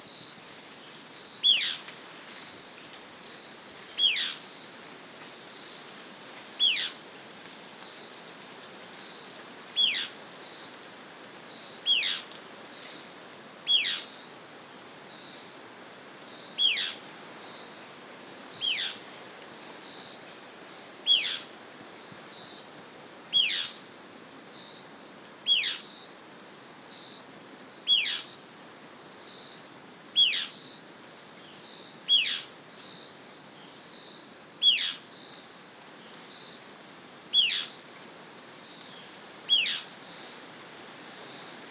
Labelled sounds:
Black-faced Antbird (Myrmoborus myotherinus)
- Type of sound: call, contact calls
- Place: East of El Tigre, Federico Roman, Pando Department, Bolivia
- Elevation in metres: 170
- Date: 2021-08-27 08:40